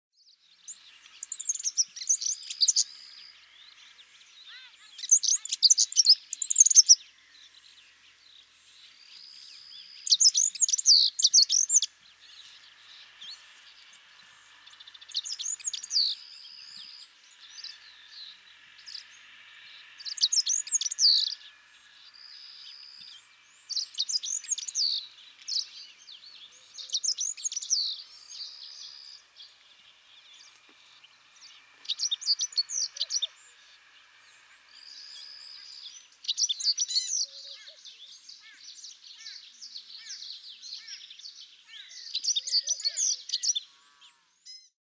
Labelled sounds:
Straw-tailed Whydah (Vidua fischeri)
- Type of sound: song
- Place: West of Negele, Ethiopia
- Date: 2015-12-13 18:00